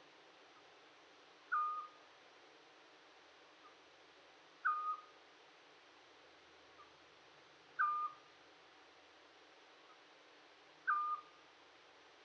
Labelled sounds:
Eurasian Scops Owl (Otus scops)
- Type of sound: song